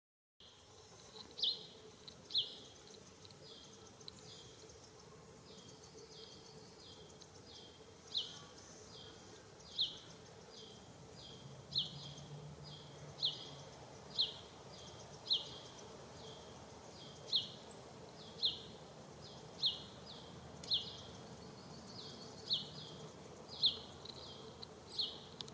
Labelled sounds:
Hutton's Vireo (Vireo huttoni)
- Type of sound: call, song
- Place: Vancouver Island (near Victoria), Capital, British Columbia, Canada
- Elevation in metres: 160
- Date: 2021-06-26 12:30